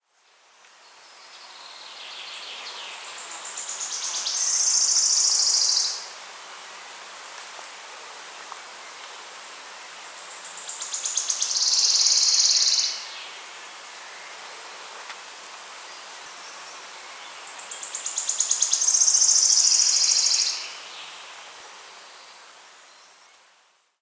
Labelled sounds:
Wood Warbler (Phylloscopus sibilatrix)
- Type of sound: song
- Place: Zemplen, Hungary
- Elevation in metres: 280
- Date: 2014-05-24 10:30